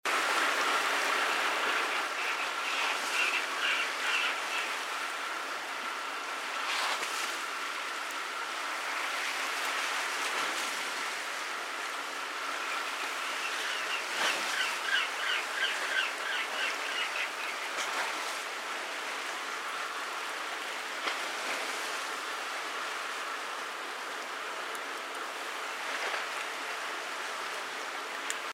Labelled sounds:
Fiordland Penguin (Eudyptes pachyrhynchus)
- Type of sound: call
- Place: Rakiura National Park (near Stewart Island), Southland District, Southland, New Zealand
- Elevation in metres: 0
- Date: 2014-11-23 10:00
- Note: Natural vocalizations from at least 5-8 birds at nest sites on rocky coastline. Recorded from boat, with wave and engine noise